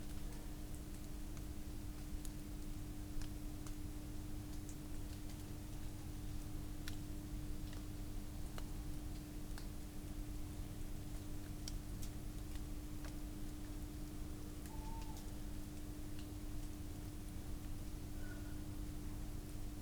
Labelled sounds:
Tawny Owl (Strix aluco)
- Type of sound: call